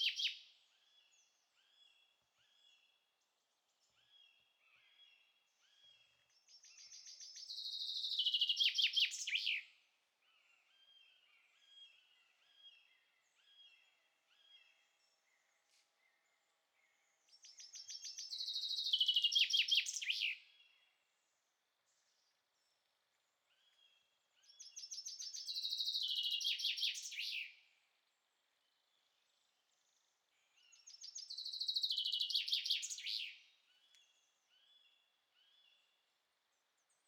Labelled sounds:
Common Chaffinch (Fringilla coelebs)
- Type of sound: song